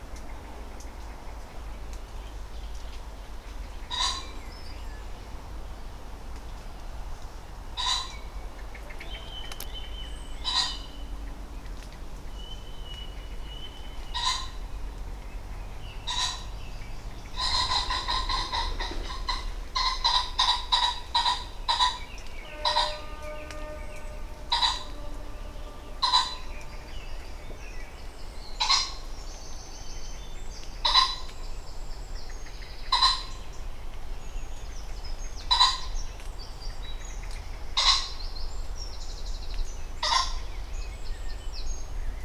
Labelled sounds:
Common Pheasant (Phasianus colchicus)
- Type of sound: call
- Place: Great Britain (near Hathersage), Derbyshire, England, United Kingdom
- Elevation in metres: 260
- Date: 2020-06-18 21:00